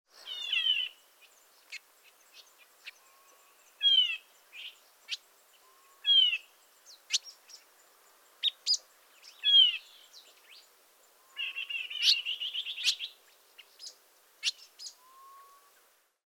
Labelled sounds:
Stripe-throated Yuhina (Yuhina gularis)
- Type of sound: call
- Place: Upper Mandala road, Arrunachal Pradesh, India
- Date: 2018-04-05 13:00